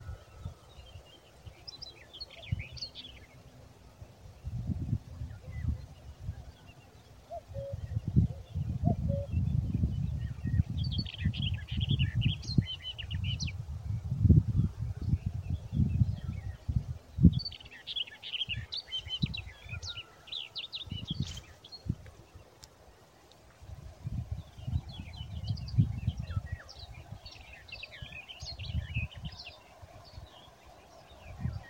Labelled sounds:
Barred Warbler (Curruca nisoria)
- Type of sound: song
- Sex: male
- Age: adult
- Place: Mala Kopanica, Općina Velika Kopanica, Brodsko-posavska županija, Croatia
- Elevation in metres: 80
- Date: 2020-05-22 07:30